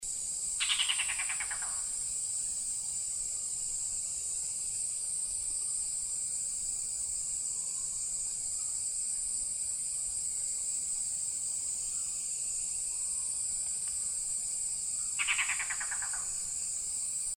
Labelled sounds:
Red-bearded Bee-eater (Nyctyornis amictus)
- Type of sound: song
- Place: Bukit Fraser, border of Pahang and Selangor, Malaysia
- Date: 2010-06-10 9:10
- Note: Old Road km 2-3. Bird high up in canopy, also seen